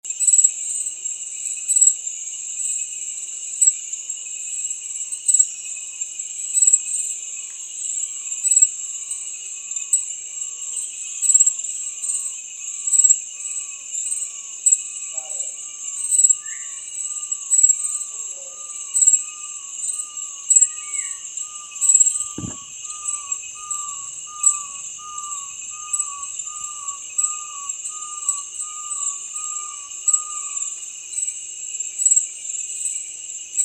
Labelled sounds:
Olive Long-tailed Cuckoo (Cercococcyx olivinus)
- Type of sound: call, song
- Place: Nyamibe Forest (Bonkro), Ghana
- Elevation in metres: 150
- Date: 2021-11-04 17:00